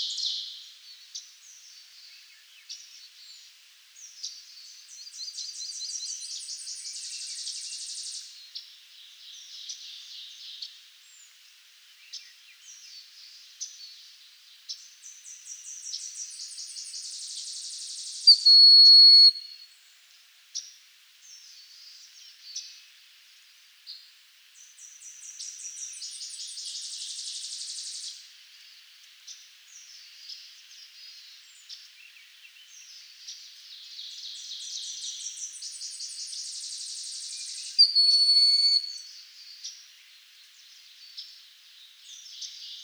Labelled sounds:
Broad-winged Hawk (Buteo platypterus)
- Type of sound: call